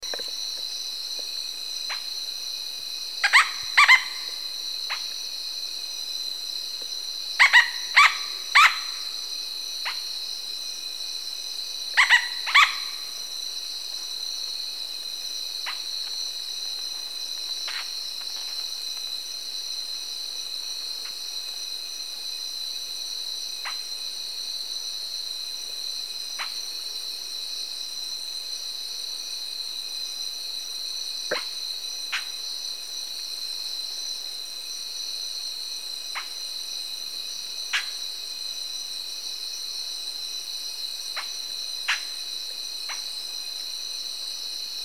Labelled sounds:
Barred Owlet-nightjar (Aegotheles bennettii)
- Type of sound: song
- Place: Waam, Wasur NP, Indonesia
- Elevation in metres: 11
- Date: 2019-08-27 02:31